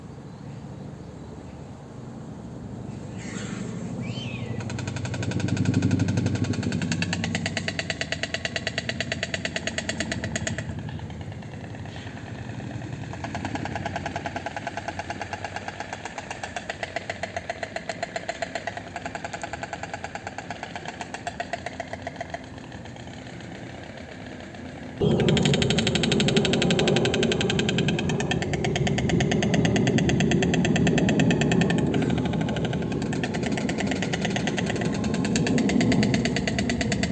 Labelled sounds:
White Stork (Ciconia ciconia)
- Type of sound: song
- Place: Soto del Real, Spain
- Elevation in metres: 900
- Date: 2020-02-12 13:35
- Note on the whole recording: Grabado en urbanización de baja densidad d población con abundante arbolado. Grabación amplificada